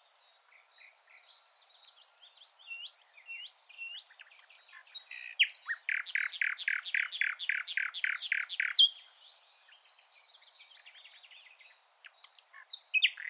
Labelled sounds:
Common Nightingale (Luscinia megarhynchos)
- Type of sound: song